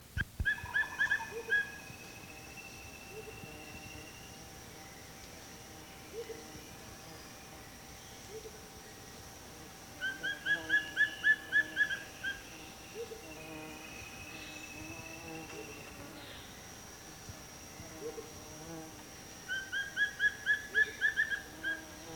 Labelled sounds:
Wing-barred Piprites (Piprites chloris)
- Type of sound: song
- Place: Lower Rio Caura area, Bolivar, Venezuela
- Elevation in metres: 50
- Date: 1992-04-16
- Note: ID certainty 100%. (Archiv. tape 2 side A track 29 seq. A)